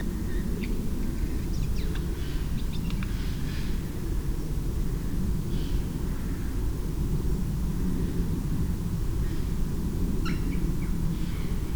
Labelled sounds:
Eurasian Jay (Garrulus glandarius)
- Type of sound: mimicry/imitation, song
- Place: Rambouillet, Yvelines, Île-de-France, France
- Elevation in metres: 170
- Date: 2010-02-14 10:30
- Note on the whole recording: Mimicry